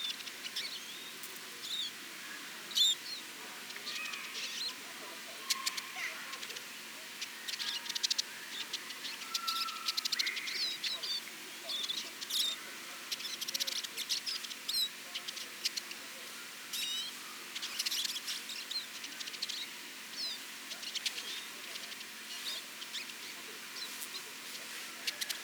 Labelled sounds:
Eurasian Siskin (Spinus spinus)